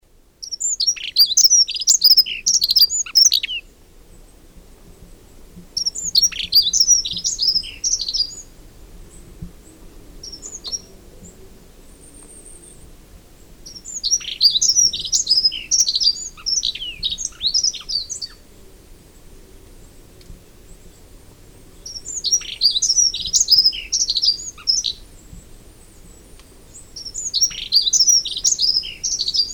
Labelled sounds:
Dunnock (Prunella modularis)
- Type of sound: song
- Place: Anfo, Provincia di Brescia, Lombardia, Italy
- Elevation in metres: 1500
- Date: 2016-04-25 13:57